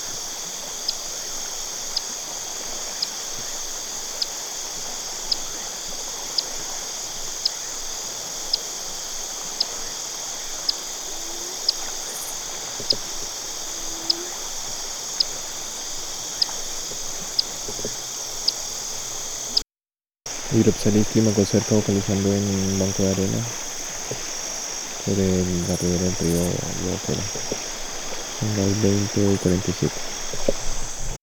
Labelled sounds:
Ladder-tailed Nightjar (Hydropsalis climacocerca)